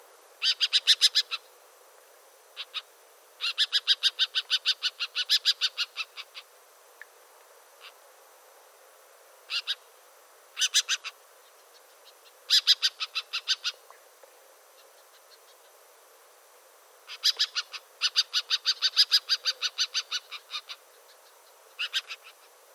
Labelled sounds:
Snow Mountain Robin (Petroica archboldi)
- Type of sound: call
- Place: Wamena, Jayawijaya Regency, Papua, Indonesia
- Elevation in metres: 4200
- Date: 2017-09-30 13:30